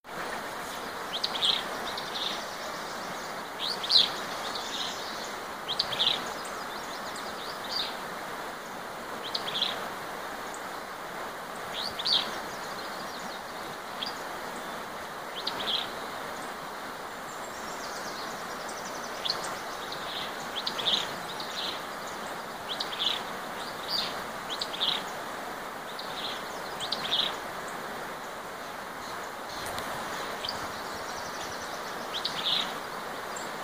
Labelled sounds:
Willow Flycatcher (Empidonax traillii)
- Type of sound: song
- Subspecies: extimus
- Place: New Mexico (near Cliff), Grant County, New Mexico, United States
- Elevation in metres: 1400
- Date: 2017-05-18 08:00
- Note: Two Willow Flycatchers countersinging